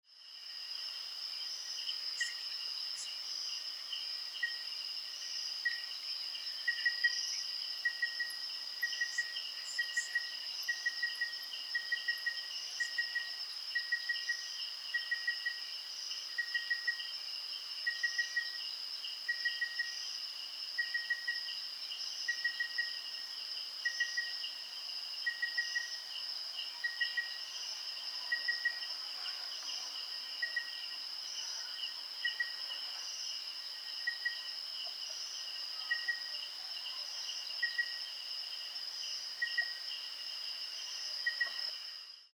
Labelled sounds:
Yellow-throated Tinkerbird (Pogoniulus subsulphureus)
- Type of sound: song
- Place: Sempaya, Semuliki National Park, Bundibugyo, Western Region, Uganda
- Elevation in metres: 700
- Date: 2015-03-09 06:15